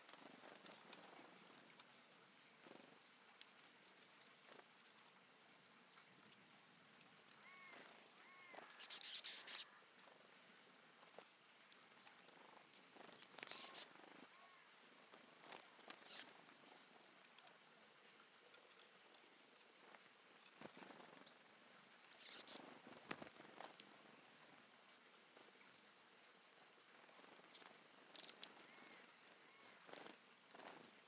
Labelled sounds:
Long-tailed Tit (Aegithalos caudatus)